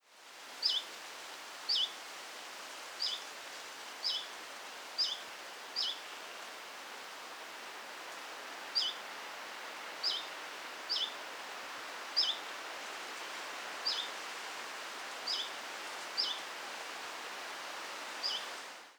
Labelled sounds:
Common Chiffchaff (Phylloscopus collybita)
- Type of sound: sweeoo call
- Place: Saint-Victor-la-Coste, Gard, Occitanie, France
- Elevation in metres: 150
- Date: 2017-04-30 18:15
- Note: Same bird as XC385822. High-pass filter (2000Hz, 6dB)